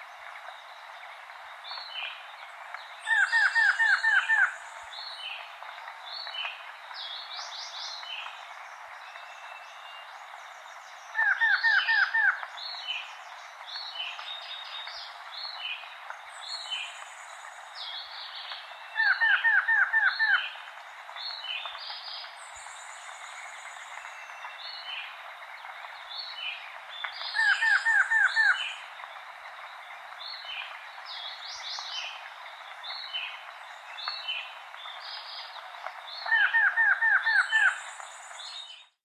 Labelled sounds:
Variable Antshrike (Thamnophilus caerulescens)